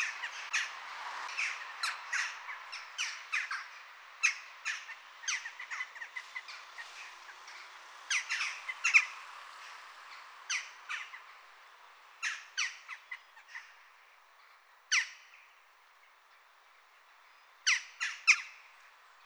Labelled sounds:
Western Jackdaw (Coloeus monedula)
- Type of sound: call